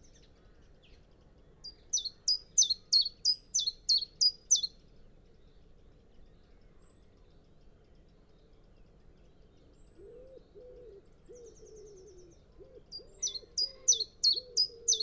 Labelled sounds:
Common Chiffchaff (Phylloscopus collybita)
- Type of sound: song